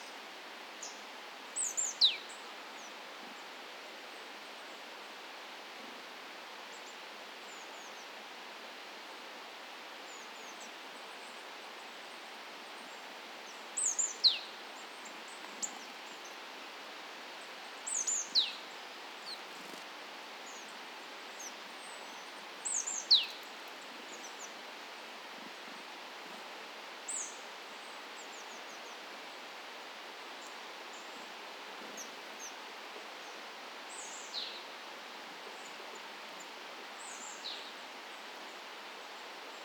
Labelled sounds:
Great Tit (Parus major)